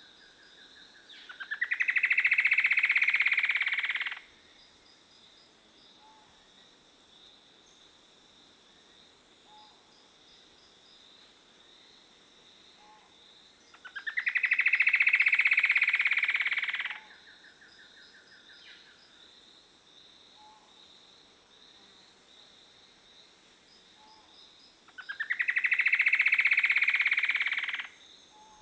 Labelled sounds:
Plumbeous Antbird (Myrmelastes hyperythrus)
- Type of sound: song